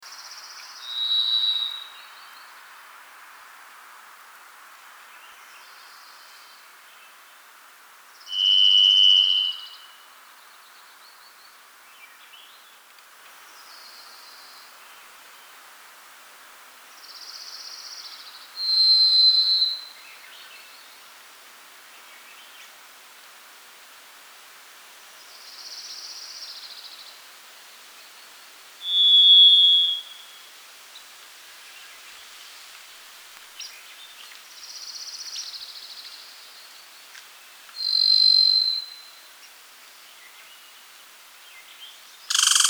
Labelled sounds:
Varied Thrush (Ixoreus naevius)
- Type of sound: song
- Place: Kincaid Park, Anchorage, Alaska, United States
- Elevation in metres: 70
- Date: 2015-05-27 09:34